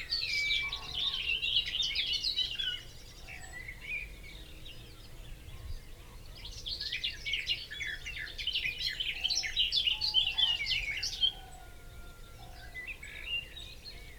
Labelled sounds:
Garden Warbler (Sylvia borin)
- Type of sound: song